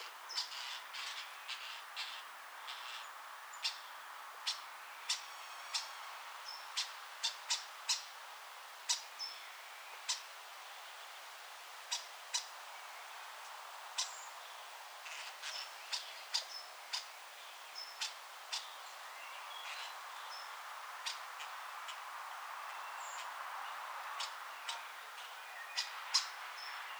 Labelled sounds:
Common Starling (Sturnus vulgaris)
- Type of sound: call
- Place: Rochegude, Drôme, Auvergne-Rhône-Alpes, France
- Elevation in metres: 140
- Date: 2019-05-07 19:30
- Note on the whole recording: Bird calling from a tree while bringing food to its young. Distance: ~5m Edits: -24dB high-pass filter at 800Hz Equipment: Sennheiser ME66/K6, Rycote Windjammer, Tascam DR-05